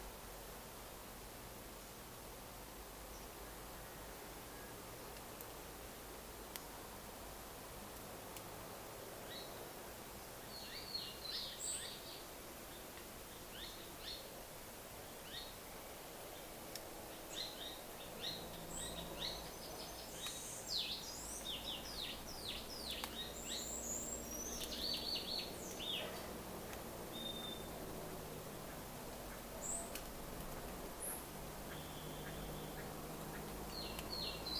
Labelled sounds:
Yellow-breasted Brushfinch (Atlapetes latinuchus)
- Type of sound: song
- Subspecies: elaeoprorus
- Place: San Pedro de los Milagros, Antioquia, Colombia
- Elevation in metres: 2613
- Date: 2021-04-20 06:20